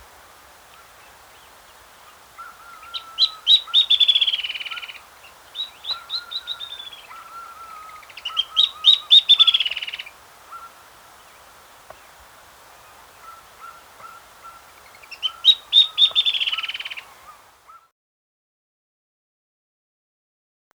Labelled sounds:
Line-cheeked Spinetail (Cranioleuca antisiensis)
- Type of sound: song